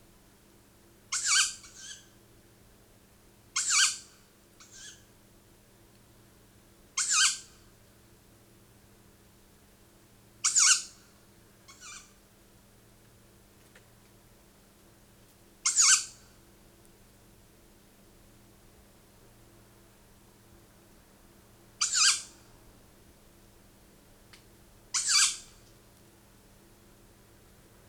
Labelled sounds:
Tawny Owl (Strix aluco)
- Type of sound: call